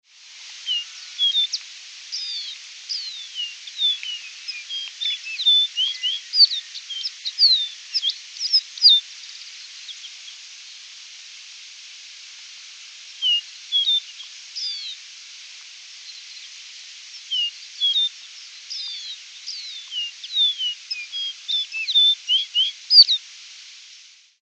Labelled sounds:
Dark-throated Seedeater (Sporophila ruficollis)
- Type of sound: song
- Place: Puente Barral, 25 de Mayo, Buenos Aires, Argentina
- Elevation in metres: 25
- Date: 2006-04-02